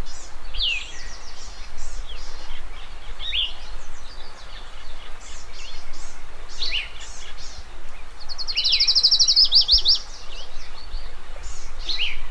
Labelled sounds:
Lucy's Warbler (Leiothlypis luciae)
- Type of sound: song